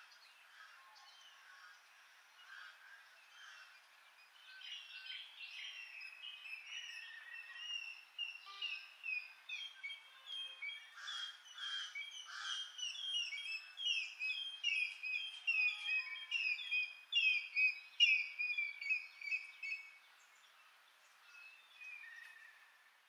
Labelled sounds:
African Grey Hornbill (Lophoceros nasutus)
- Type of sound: song